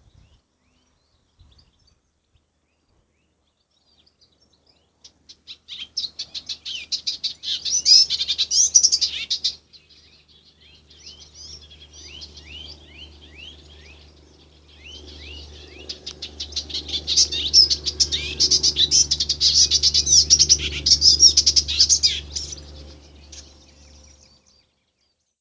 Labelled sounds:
Western Olivaceous Warbler (Iduna opaca)
- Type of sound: song